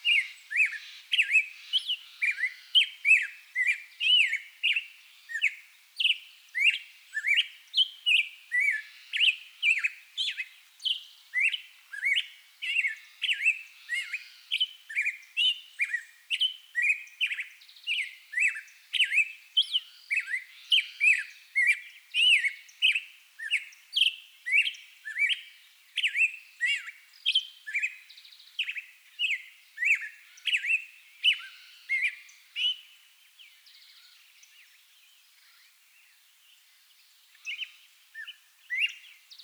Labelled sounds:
Black-headed Grosbeak (Pheucticus melanocephalus)
- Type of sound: dawn song